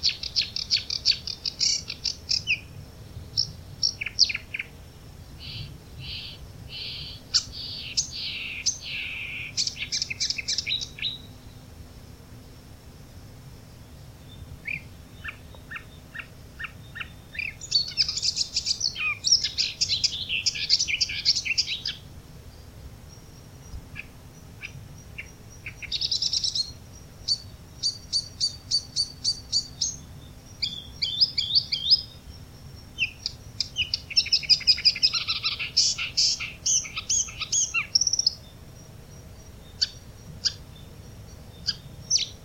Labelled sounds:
Marsh Warbler (Acrocephalus palustris)
- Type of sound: song